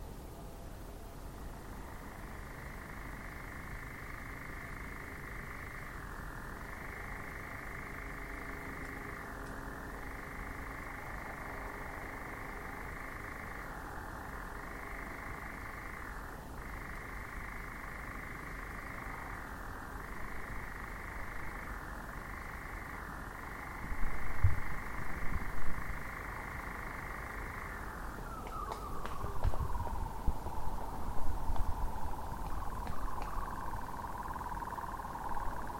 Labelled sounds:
European Nightjar (Caprimulgus europaeus)
- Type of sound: flight call, song
- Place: Île de Ré, France
- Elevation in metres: 0
- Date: 2015-06-20 22:30
- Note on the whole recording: song increase 10 db. Pine forest